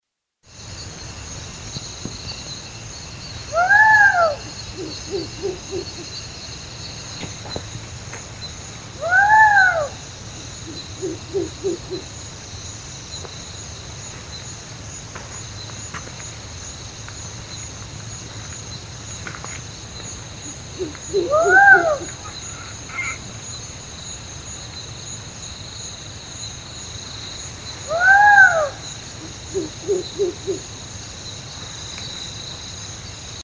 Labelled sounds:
Mottled Owl (Strix virgata)
- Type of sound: song
- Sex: female, male
- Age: adult
- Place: Campo San Juan Misiones, Argentina
- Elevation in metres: 170
- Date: 2022-08-26 21:00